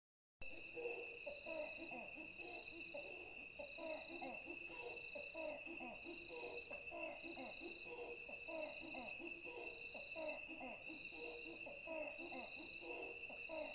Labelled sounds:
Nkulengu Rail (Himantornis haematopus)
- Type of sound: song
- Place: Nemahugoima, Kenema, Eastern Province, Sierra Leone
- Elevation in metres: 140
- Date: 2023-02-26 06:30